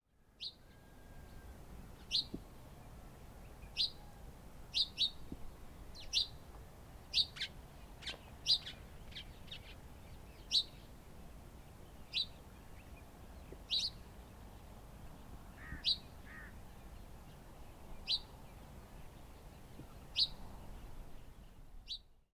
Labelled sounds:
House Sparrow (Passer domesticus)
- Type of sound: call
- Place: Wamm Farms, Dibba Al Fujairah, Fujairah, United Arab Emirates
- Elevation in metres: 20
- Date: 2021-04-02 07:30